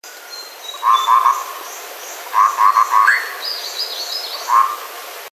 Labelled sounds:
White-browed Scimitar Babbler (Pomatorhinus schisticeps)
- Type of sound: song
- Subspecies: humilis
- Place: Bach Ma, Vietnam
- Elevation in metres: 1200
- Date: 2009-03-04